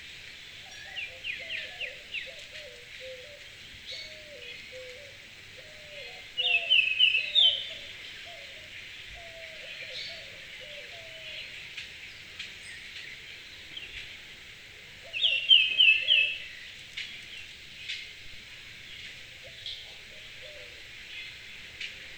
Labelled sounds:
Baltimore Oriole (Icterus galbula)
- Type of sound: song